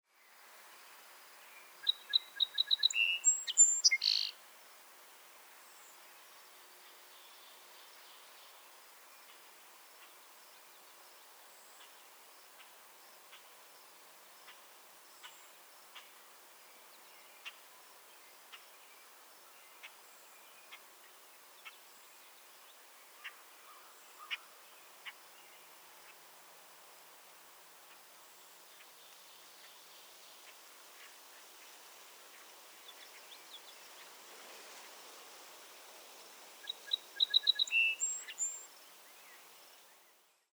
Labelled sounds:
Song Sparrow (Melospiza melodia)
- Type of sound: song
- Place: Godmanchester, Le Haut-Saint-Laurent, Québec, Canada
- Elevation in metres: 100
- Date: 2016-06-19 05:31